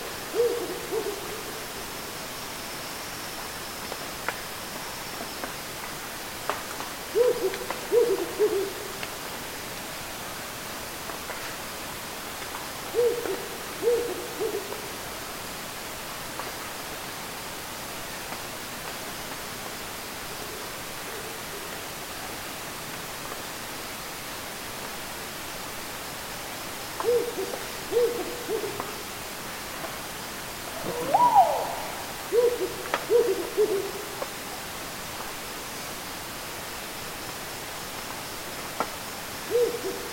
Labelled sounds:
African Wood Owl (Strix woodfordii)
- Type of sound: call